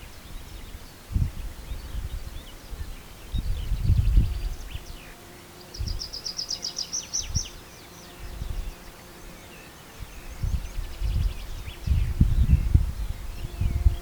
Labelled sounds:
Tree Pipit (Anthus trivialis)
- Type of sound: song